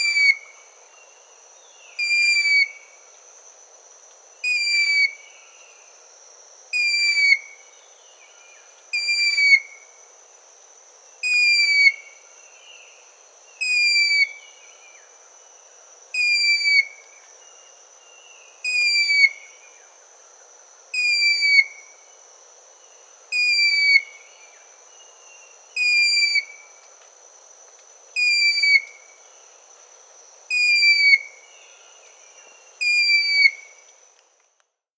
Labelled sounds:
Rufous-crowned Antpitta (Pittasoma rufopileatum)
- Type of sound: song